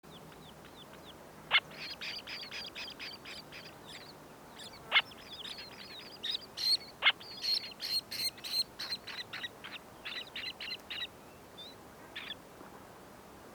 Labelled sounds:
Little Tern (Sternula albifrons)
- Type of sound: begging call, call
- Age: adult, juvenile
- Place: Poretskoe, Poretskiy Rayon, Chuvashia Republic, Russian Federation
- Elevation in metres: 70
- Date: 2023-07-09 09:00